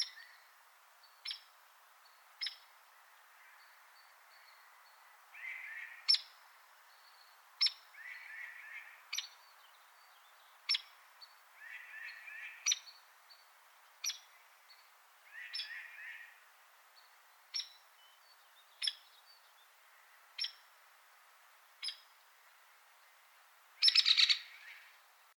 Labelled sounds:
Hairy Woodpecker (Leuconotopicus villosus)
- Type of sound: call